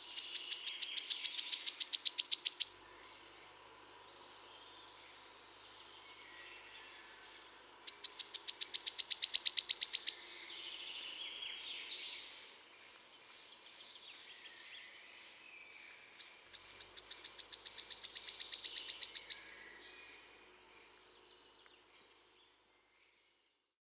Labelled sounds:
Wood Warbler (Phylloscopus sibilatrix)
- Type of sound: alarm call